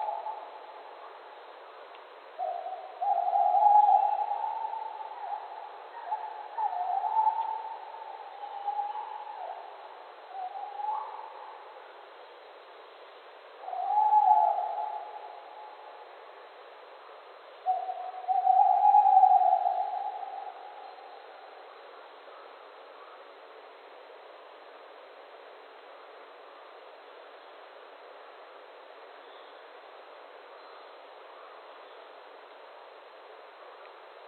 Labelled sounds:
Tawny Owl (Strix aluco)